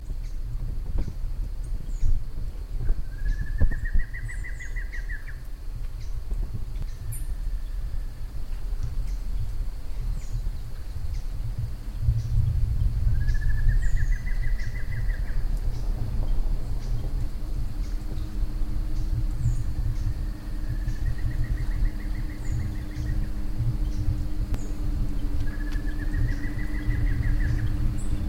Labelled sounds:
Giant Antshrike (Batara cinerea)
- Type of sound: song
- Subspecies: cinerea
- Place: Serra da Roçinha, Timbé do Sul, Santa Catarina, Brazil
- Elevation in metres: 900
- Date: 2014-07-30 16:00